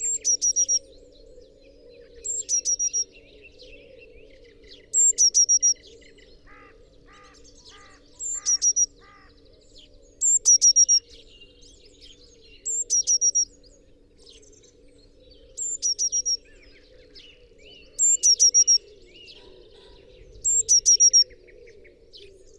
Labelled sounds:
Eurasian Blue Tit (Cyanistes caeruleus)